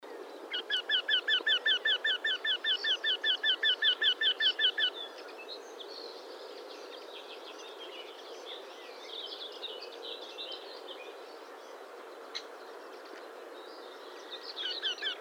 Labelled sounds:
Eurasian Wryneck (Jynx torquilla)
- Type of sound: song
- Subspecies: torquilla
- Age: adult
- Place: Mookerhei, Mook en Middelaar, Limburg, Netherlands
- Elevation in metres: 40
- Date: 2020-05-21 20:30
- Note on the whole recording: Heathland. Bird perching in top of small trees